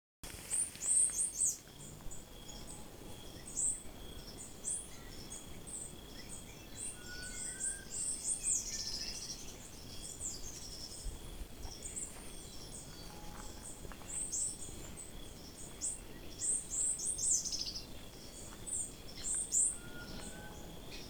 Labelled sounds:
Yellow-headed Brushfinch (Atlapetes flaviceps)
- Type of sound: song
- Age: adult
- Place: Ibague, Tolima, Colombia
- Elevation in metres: 2300
- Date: 2022-01-04 06:30